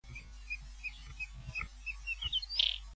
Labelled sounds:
Bearded Tachuri (Polystictus pectoralis)
- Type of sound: song
- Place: Reserva El Potrero, Gualeguaychú, Entre Ríos, Argentina
- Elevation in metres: 10
- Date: 2003-11-13 12:30
- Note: Male song during flight display. Natural pasture with shrubs